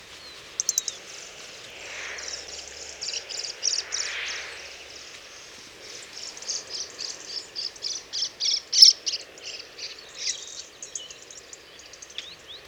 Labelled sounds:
Common Blackbird (Turdus merula)
- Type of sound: alarm call, Agonistic calls
- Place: Héliport CROSS Gris Nez (near Audinghen), Pas-de-Calais, Hauts-de-France, France
- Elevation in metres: 50
- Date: 2022-10-31 09:00